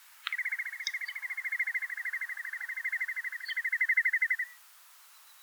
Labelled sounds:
Eurasian Whimbrel (Numenius phaeopus)
- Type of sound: call
- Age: adult
- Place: Toolik Field Station, North Slope, Alaska, United States
- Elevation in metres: 750
- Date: 2020-05-31 07:00